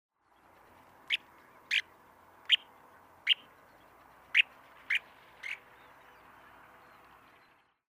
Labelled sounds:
Snowy Plover (Charadrius nivosus)
- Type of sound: flight call
- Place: Poe Road, Salton Sea, Imperial County, California, United States
- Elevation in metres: -70
- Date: 2015-04-28 11:03
- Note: it flew right by me and then back to shore